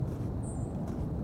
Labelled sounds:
Lincoln's Sparrow (Melospiza lincolnii)
- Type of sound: flight call
- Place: Hawk Rise Sanctuary (near Linden), Union County, New Jersey, United States
- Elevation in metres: 0
- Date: 2022-09-24 07:30